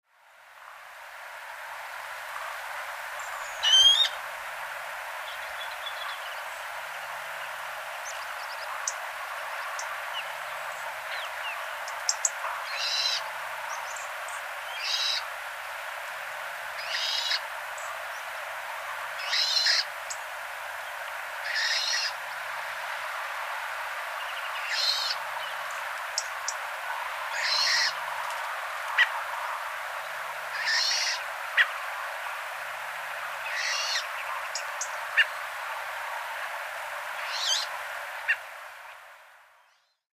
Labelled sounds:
Water Rail (Rallus aquaticus)
- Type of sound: call
- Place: Friedhof der Namenlosen, Duene, Heligoland, Schleswig-Holstein, Germany
- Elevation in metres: 0
- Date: 2012-10-18 08:28
- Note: Migrant bird skulking in an area of dense sea buckthorn. Recording low-frequency filtered to get rid of aircraft-noise. Recording equipment: Sennheiser ME67, sound devices 702